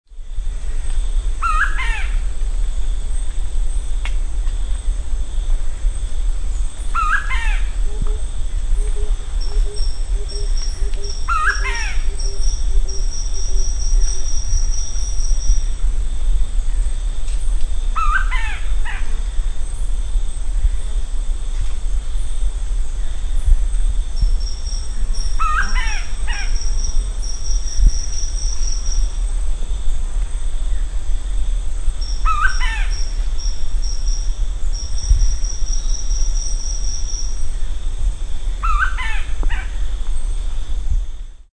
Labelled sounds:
Scaly-breasted Woodpecker (Celeus grammicus)
- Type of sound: song?
- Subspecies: verreauxii
- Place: Allpahuayo-Mishana Reserve, Loreto, Peru
- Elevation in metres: 150
- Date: 2010-05-29 10:15